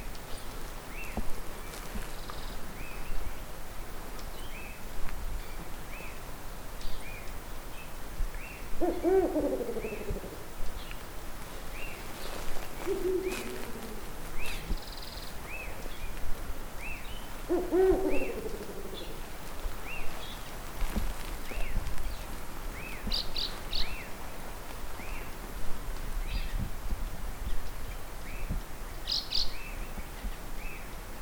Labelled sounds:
Lesser Horned Owl (Bubo magellanicus)
- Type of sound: song